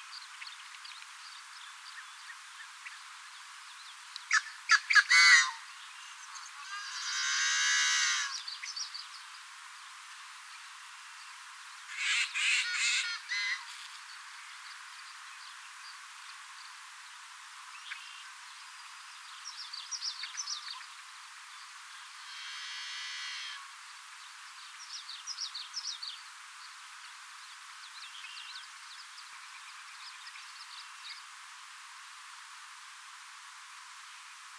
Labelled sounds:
Yellow-headed Blackbird (Xanthocephalus xanthocephalus)